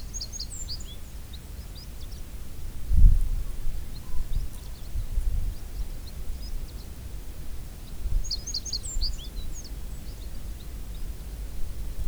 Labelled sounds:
Japanese Reed Bunting (Emberiza yessoensis)
- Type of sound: song